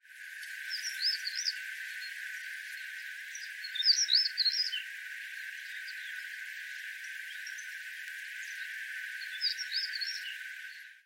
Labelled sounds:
European Stonechat (Saxicola rubicola)
- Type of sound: song
- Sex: male
- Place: Mölndal, Mölndal Municipality, Västra Götalands län, Sweden
- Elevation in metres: 10
- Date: 2023-05-23 12:00
- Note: noise reduction 12 dB. high-pass filter 2500Hz